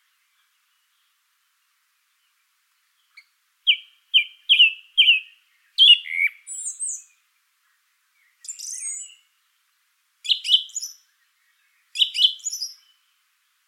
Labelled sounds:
Song Thrush (Turdus philomelos)
- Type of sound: song